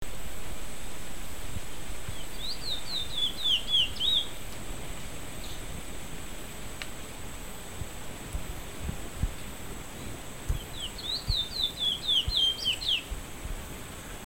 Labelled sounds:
Chestnut-bellied Seed Finch (Sporophila angolensis)
- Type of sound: song
- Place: Picuroyacu, Maynas, Loreto Region, Peru
- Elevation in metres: 110
- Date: 2013-08-06 10:43
- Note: Heavily degraded forest/field edge on nutrient poor soil. Hot. 50% cloud cover. Part of a much longer series of songs, delivered from the top of a tree at about 10 meters height (which was the height of the tallest trees in the vicinity. This cut may have been recorded after pishing